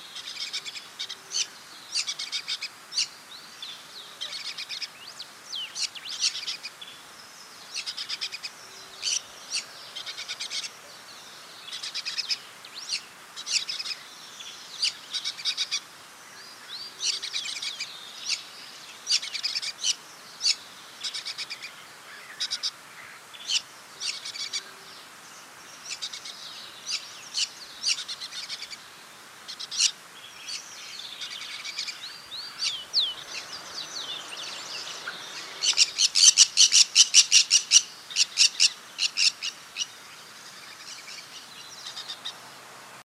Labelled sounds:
Green-cheeked Parakeet (Pyrrhura molinae)